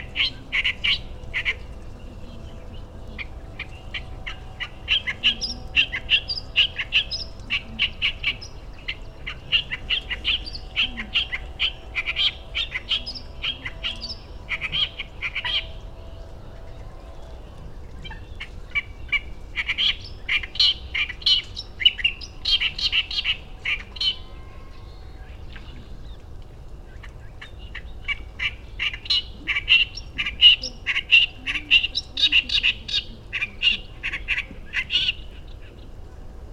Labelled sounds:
Clamorous Reed Warbler (Acrocephalus stentoreus)
- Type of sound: song